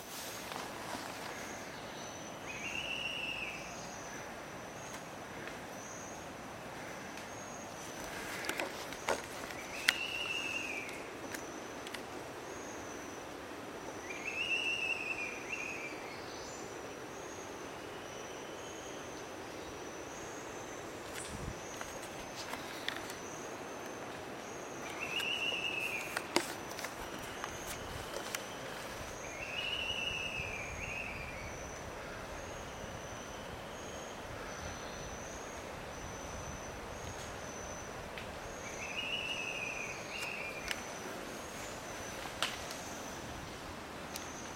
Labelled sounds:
Bright-rumped Attila (Attila spadiceus)
- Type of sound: song
- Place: La Ceiba, Departamento de Atlántida, Honduras
- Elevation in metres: 100
- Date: 2020-03-07 08:00